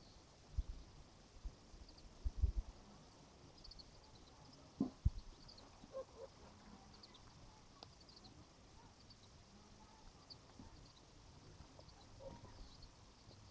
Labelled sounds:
Yellow-breasted Greenfinch (Chloris spinoides)
- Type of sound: call
- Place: Sigri, Uttarakhand, India
- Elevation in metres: 1800
- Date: 2016-12-15 08:10
- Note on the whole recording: The recording was made from Sigri, 29.4533, 79.4152